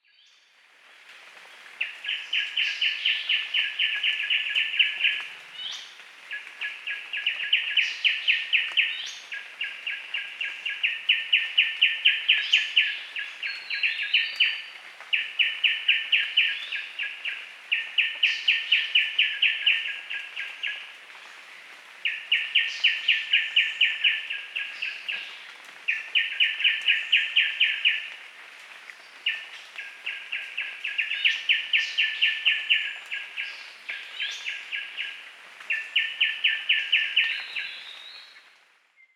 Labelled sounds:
Pin-striped Tit-Babbler (Mixornis gularis)
- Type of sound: song
- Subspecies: sulphureus
- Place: Thor Tip Waterfall Trail, Kaeng Krachan NP, Thailand
- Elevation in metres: 550
- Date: 2017-12-13 08:00